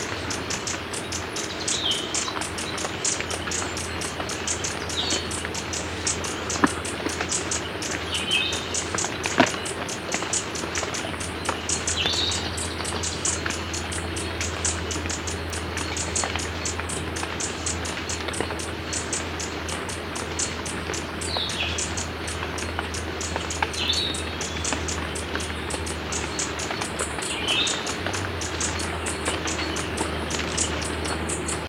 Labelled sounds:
Speckled Hummingbird (Adelomyia melanogenys)
- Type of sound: call